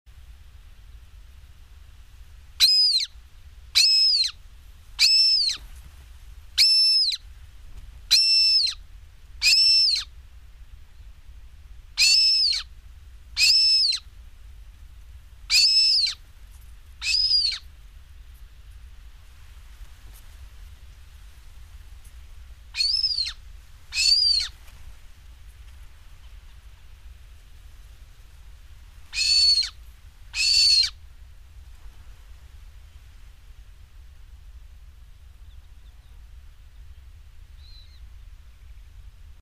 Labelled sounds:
Montagu's Harrier (Circus pygargus)
- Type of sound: begging call, call
- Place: ?, Spain
- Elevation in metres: 140
- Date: 2017-04-06